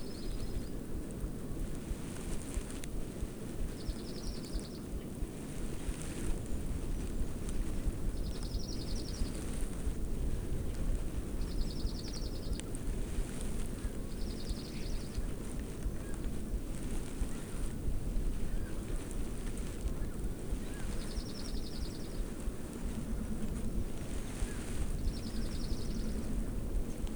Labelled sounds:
Dark-eyed Junco (Junco hyemalis)